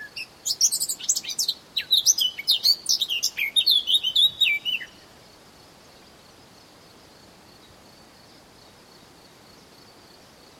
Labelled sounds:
Eurasian Blackcap (Sylvia atricapilla)
- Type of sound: song